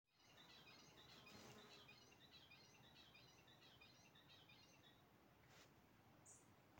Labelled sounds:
Scarlet-bellied Mountain Tanager (Anisognathus igniventris)
- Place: Floresta de la Sabana-AK 7 - CL 237 (near Bogotá), Bogotá, Colombia
- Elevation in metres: 2600
- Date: 2021-07-16 12:00
- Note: One individual of the Scarlet-bellied mountain tanager was seen over a large tree of Clusia multiflora